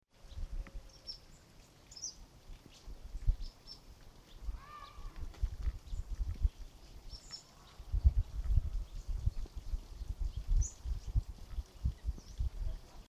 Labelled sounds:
Bar-throated Minla (Actinodura strigula)
- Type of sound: call
- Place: Timbrong, West Sikkim, Sikkim, India
- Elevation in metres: 1700
- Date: 2016-02-05 08:30